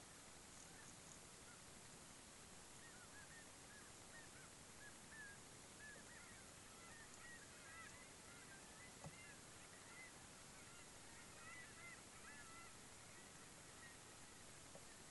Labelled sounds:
Black-legged Kittiwake (Rissa tridactyla)
- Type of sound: nocturnal flight call
- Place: Scottish Borders, Scotland, United Kingdom
- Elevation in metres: 140
- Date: 2022-06-25 23:50
- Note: Originally posted as mystery recording. Recorded in clear fell in small commercial conifer plantation to south-east of Kelso in the Scottish Borders. Rare inland Borders record of B-l Kittiwake, 20 miles from North Sea coast at Tweedmouth. Birds have presumed followed R. Tweed inland from Tweedmouth with recording site c. 2 miles from the river